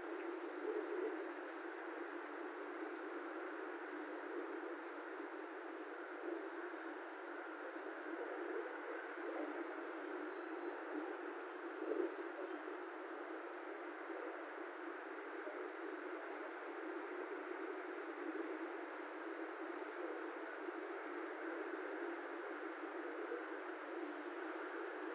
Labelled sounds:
Long-tailed Tit (Aegithalos caudatus)
- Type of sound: alarm call